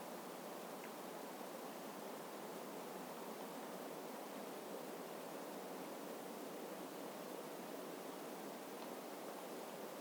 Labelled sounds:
Tawny Owl (Strix aluco)
- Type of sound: song